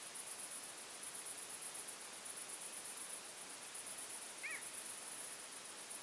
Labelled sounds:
Little Bittern (Ixobrychus minutus)
- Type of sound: nocturnal flight call
- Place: Plan d'eau de Sougé (near Sougé), Loir-et-Cher, Centre-Val de Loire, France
- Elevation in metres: 60
- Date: 2021-09-16 01:00